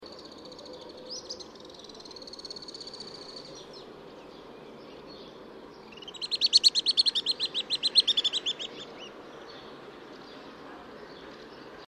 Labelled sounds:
Alpine Swift (Tachymarptis melba)
- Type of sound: flight call
- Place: Esparreguera, Baix Llobregat, Catalunya, Spain
- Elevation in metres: 240
- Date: 2020-05-19 19:30